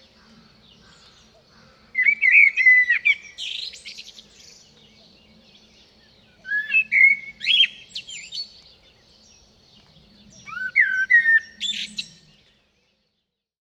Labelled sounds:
Common Blackbird (Turdus merula)
- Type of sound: song